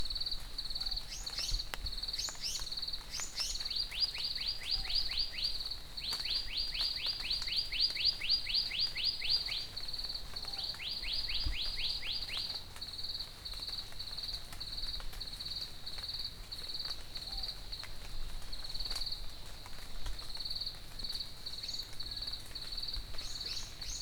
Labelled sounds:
Black-naped Monarch (Hypothymis azurea)
- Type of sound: song
- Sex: male
- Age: adult
- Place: Protection forest, first point count on forest edge, Laos university demostration forest, Vientiane Prefecture, Laos
- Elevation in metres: 240
- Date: 2018-11-05 07:30
- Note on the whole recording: I think that is the same male of the previous recordings, same habitat conditions